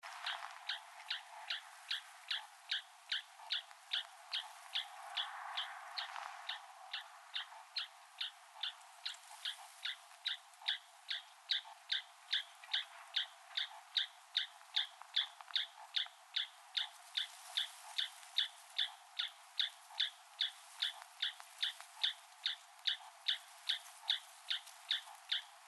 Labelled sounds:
Neblina Tapaculo (Scytalopus altirostris)
- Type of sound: song
- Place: Chachapoyas, Amazonas, Peru
- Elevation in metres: 3600
- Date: 2018-12-06 09:00